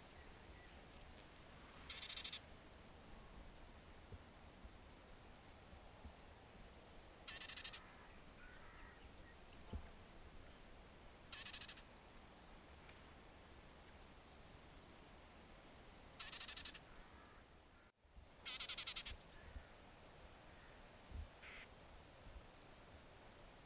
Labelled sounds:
Lesser Whitethroat (Curruca curruca)
- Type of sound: call